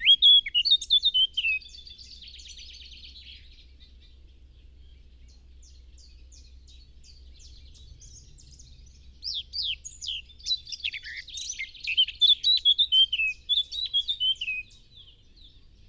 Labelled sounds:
Eurasian Blackcap (Sylvia atricapilla)
- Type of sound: song